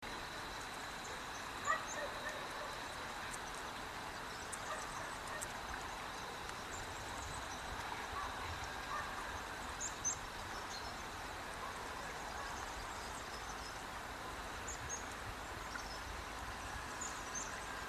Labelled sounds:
Meadow Pipit (Anthus pratensis)
- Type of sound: call
- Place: Briteiros (Santo Estêvão), Guimarães, Braga, Portugal
- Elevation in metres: 130
- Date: 2019-02-10 15:56